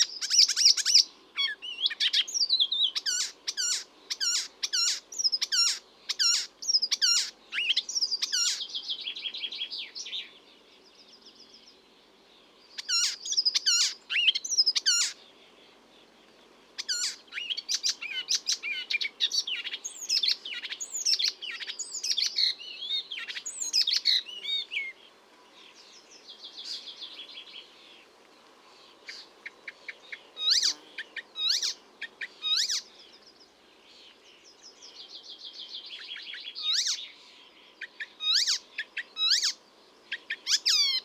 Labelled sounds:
Icterine Warbler (Hippolais icterina)
- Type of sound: song